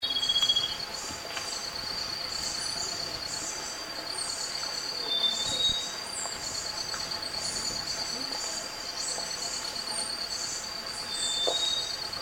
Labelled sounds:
Slaty-backed Nightingale-Thrush (Catharus fuscater)
- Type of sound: song
- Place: El Dorado Lodge, Santa Marta, Magdalena, Colombia
- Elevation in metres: 1900
- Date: 2013-09-11 08:30